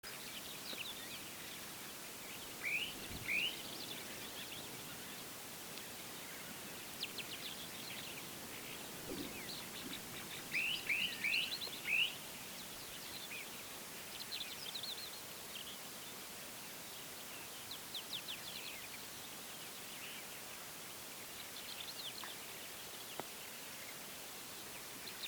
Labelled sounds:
Greater Short-toed Lark (Calandrella brachydactyla)
- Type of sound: song
- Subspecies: longipennis
- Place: Zhanakorgan District, Kyzylorda Province, Kazakhstan
- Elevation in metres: 360
- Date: 2014-05-03 06:00